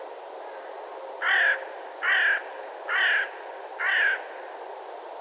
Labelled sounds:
Carrion Crow (Corvus corone)
- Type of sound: call
- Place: Augsburg, Haunstetten-Ost, Siebentischwald, Germany
- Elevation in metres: 500
- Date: 2015-12-31 08:00